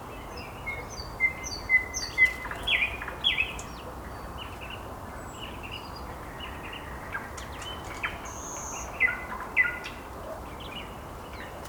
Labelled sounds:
Thrush Nightingale (Luscinia luscinia)
- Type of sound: song